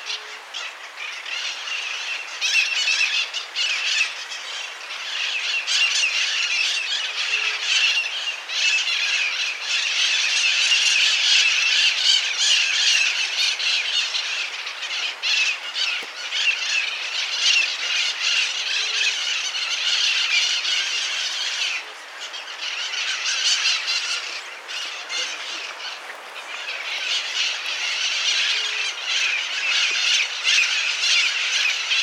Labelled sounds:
Mitred Parakeet (Psittacara mitratus)
- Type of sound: call